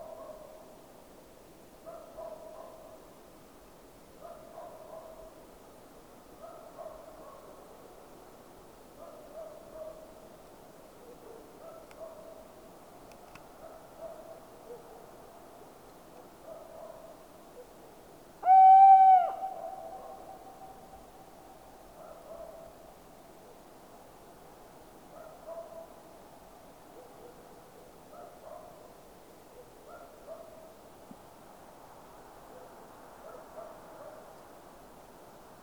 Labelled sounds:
Tawny Owl (Strix aluco)
- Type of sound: call